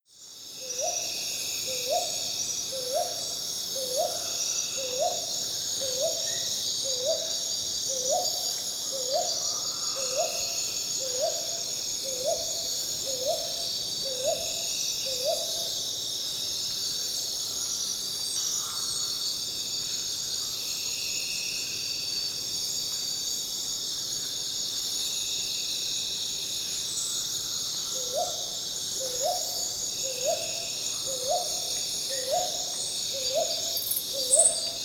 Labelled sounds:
Brown Hawk-Owl (Ninox scutulata)
- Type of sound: song
- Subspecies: scutulata
- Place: Taman Negara National Park, Malaysia
- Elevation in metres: 110
- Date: 1988-02-26 22:30